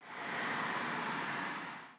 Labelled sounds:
European Pied Flycatcher (Ficedula hypoleuca)
- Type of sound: nocturnal flight call
- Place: Villeneuve-sur-Vère, Tarn, Occitanie, France
- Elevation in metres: 280
- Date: 2020-08-25 03:30